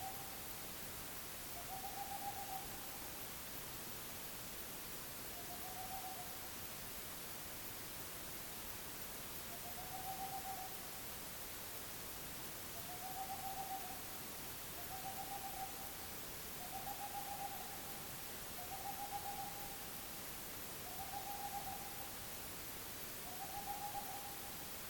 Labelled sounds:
Boreal Owl (Aegolius funereus)